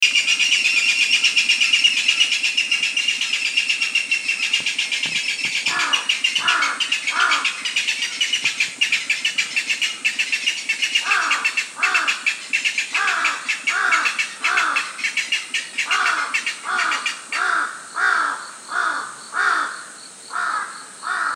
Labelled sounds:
Okinawarikse (Gallirallus okinawae)
- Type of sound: song
- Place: Oku area, Kunigami, Okinawa Prefecture, Japan
- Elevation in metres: 190
- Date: 2013-06-13 09:08